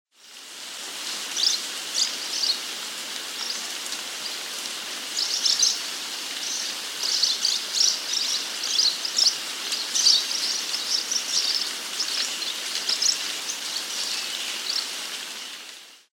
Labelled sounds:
Pale-footed Swallow (Orochelidon flavipes)
- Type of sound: flight call
- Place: Napo: 'Cabañas San Isidro', 1-2 km SW Cosanga, Ecuador
- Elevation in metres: 2100